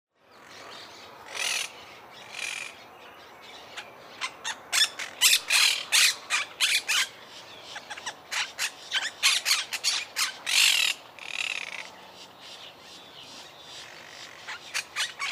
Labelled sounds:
Monk Parakeet (Myiopsitta monachus)
- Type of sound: call
- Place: Markham Park, Broward County, Florida, United States
- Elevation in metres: 0
- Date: 2016-01-30 11:51
- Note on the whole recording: two seen hidden nearby in tree, perhaps more hidden, more in background